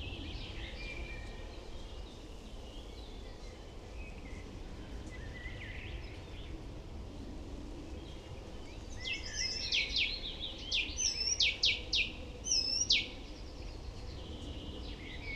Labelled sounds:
Icterine Warbler (Hippolais icterina)
- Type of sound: song